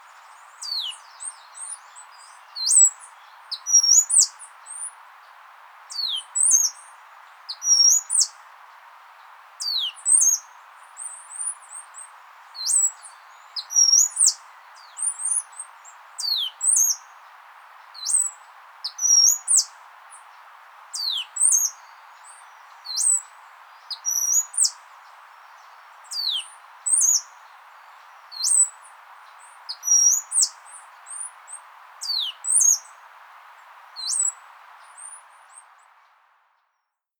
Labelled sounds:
Grey-browed Brushfinch (Arremon assimilis)
- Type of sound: song
- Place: Provincia de Napo, Ecuador
- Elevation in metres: 3400
- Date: 2017-09-13 09:00